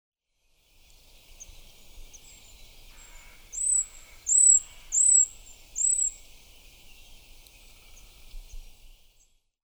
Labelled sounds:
Eurasian Treecreeper (Certhia familiaris)
- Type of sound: call
- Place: Northaw, Herts, United Kingdom
- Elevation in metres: 120
- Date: 2013-04-07 08:25